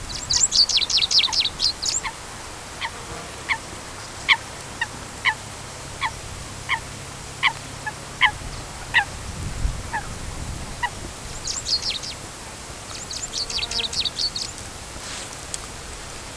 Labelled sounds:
Dead Sea Sparrow (Passer moabiticus)
- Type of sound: song
- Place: Yurtbağı, Karkamış, Gaziantep, Turkey
- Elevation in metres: 320
- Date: 2010-04-22 12:00
- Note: Filtering : High pass 1000 hz (Audacity) Amplification (Audacity)